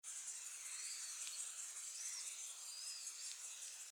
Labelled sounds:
Rufous-thighed Kite (Harpagus diodon)
- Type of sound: call
- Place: Eldorado(2), Misiones, Argentina
- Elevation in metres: 200
- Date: 2008-01-06 10:00
- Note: An adult bird, soaring high